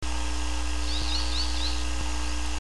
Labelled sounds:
Boat-billed Flycatcher (Megarynchus pitangua)
- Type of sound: song
- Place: Guadalupe, Sirinhaém - Pernambuco, Brazil
- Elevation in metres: 0
- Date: 2006-04-16 7:00